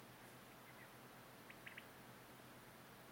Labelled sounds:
Common Quail (Coturnix coturnix)
- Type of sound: nocturnal flight call, song
- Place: Sainte-Foy-d'Aigrefeuille, Haute-Garonne, Occitanie, France
- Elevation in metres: 170
- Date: 2019-05-13 00:30